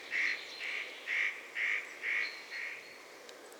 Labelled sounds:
Spotted Nutcracker (Nucifraga caryocatactes)
- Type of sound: call
- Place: Grande-Rivière Château, Jura, Bourgogne-Franche-Comté, France
- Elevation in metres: 1100
- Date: 2021-04-05 07:00